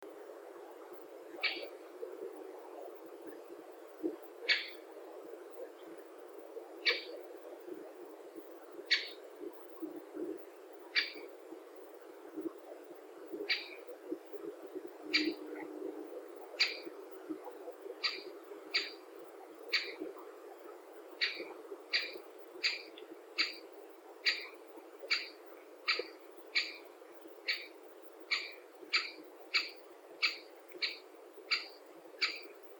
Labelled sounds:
Great Spotted Woodpecker (Dendrocopos major)
- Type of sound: alarm call
- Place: Augsburg, Siebenbrunn-Süd north, Germany
- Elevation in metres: 500
- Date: 2017-09-30 18:30